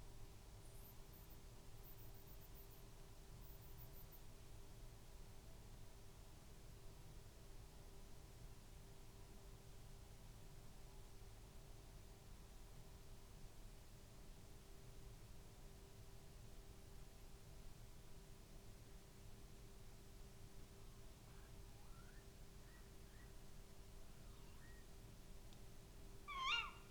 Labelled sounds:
Tawny Owl (Strix aluco)